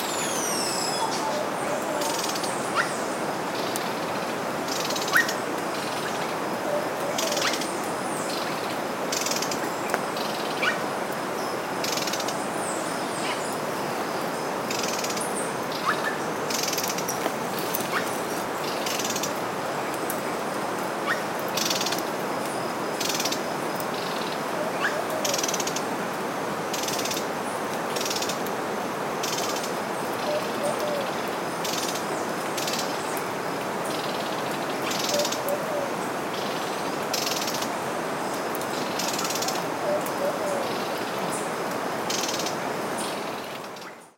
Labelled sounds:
White-breasted Wood Wren (Henicorhina leucosticta)
- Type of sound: trill